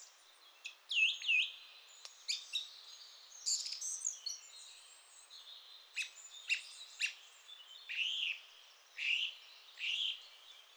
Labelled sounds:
Song Thrush (Turdus philomelos)
- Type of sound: song